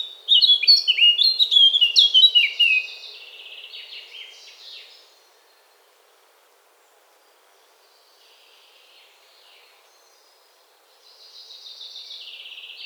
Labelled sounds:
Eurasian Blackcap (Sylvia atricapilla)
- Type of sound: song